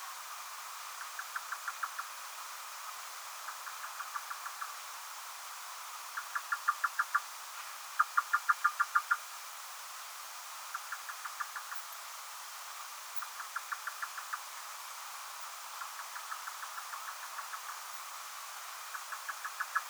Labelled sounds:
Grey Nightjar (Caprimulgus jotaka)
- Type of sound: song